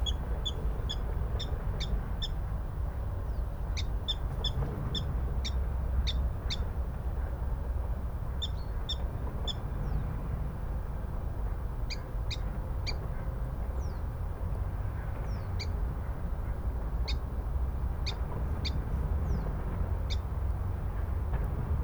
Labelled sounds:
Water Rail (Rallus aquaticus)
- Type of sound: call